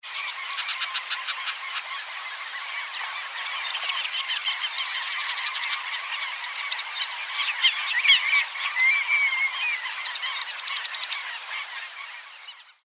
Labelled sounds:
Grass Wren (Cistothorus platensis)
- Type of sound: song
- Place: Tapalque, Buenos Aires, Argentina
- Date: 2004-08-13